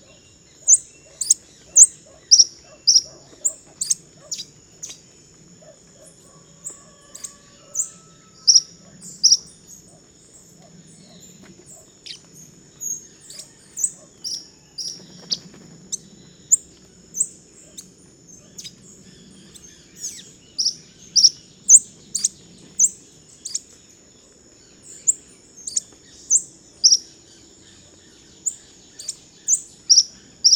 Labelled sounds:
Scaly-breasted Hummingbird (Phaeochroa cuvierii)
- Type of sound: song